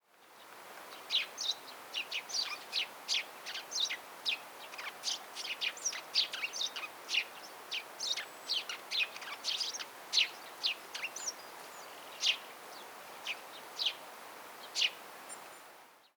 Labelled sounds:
Eurasian Tree Sparrow (Passer montanus)
- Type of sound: call
- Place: Järveküla, Viljandi Parish, Viljandi maakond, Estonia
- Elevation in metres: 50
- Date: 2024-01-20 10:30
- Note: "Chup" calls